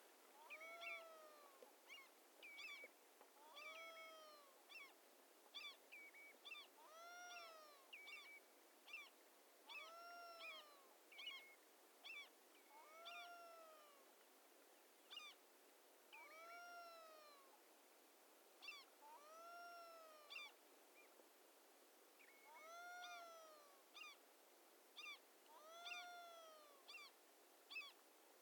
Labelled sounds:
Black-throated Loon (Gavia arctica)
- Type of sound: call
- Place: Stortjärnen, Ljungdalen, Jämtland, Sweden
- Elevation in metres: 850
- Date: 2015-07-02 06:48
- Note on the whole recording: Calls from the lake out of the thick morning fog. A pair of Loons was seen later, but not when recorded